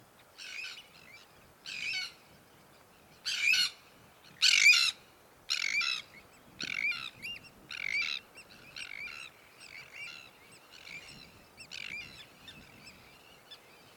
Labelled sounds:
Sandwich Tern (Thalasseus sandvicensis)
- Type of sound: call
- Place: Arrondissement de Quimper (near Fouesnant), Finistere, Brittany, France
- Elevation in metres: 0
- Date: 2022-06-11 20:37